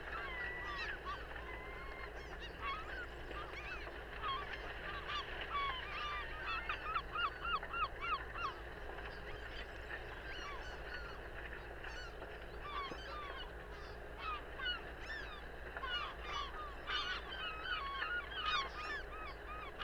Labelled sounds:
European Herring Gull (Larus argentatus)
- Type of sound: call, flight call
- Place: Ryedale District, (near West Lutton), North Yorkshire, England, United Kingdom
- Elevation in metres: 90
- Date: 2019-03-31 07:19
- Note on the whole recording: Herring gull call ... not filtered ... parabolic ... background noise ... flocks of gulls following a soil grader used prior to potato planting